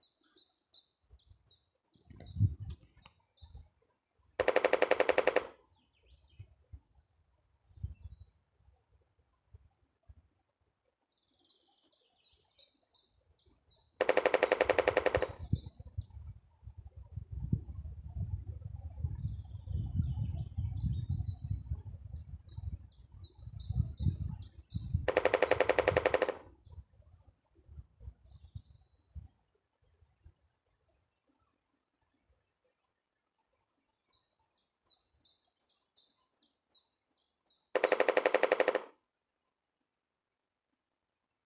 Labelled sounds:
Eurasian Three-toed Woodpecker (Picoides tridactylus)
- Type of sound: drumming